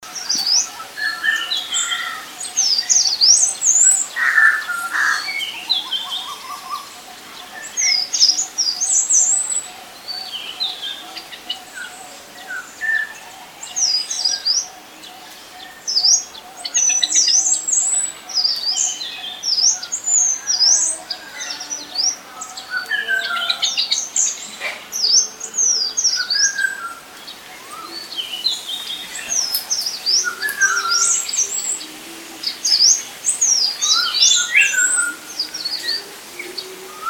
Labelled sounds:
Yellow-browed Warbler (Phylloscopus inornatus)
- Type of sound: song
- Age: adult
- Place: Teochew Cemetery Park (near Bangkok), Sathon, Krung Thep Maha Nakhon, Thailand
- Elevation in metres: 0
- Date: 2024-04-08 08:30